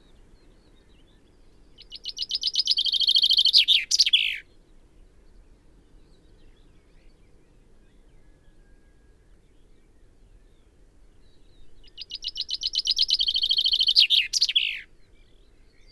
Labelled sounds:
Common Chaffinch (Fringilla coelebs)
- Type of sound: song